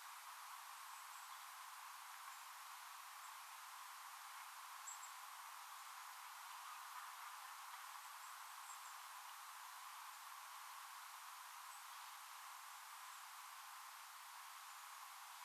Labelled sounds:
Eurasian Blue Tit (Cyanistes caeruleus)
- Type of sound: alarm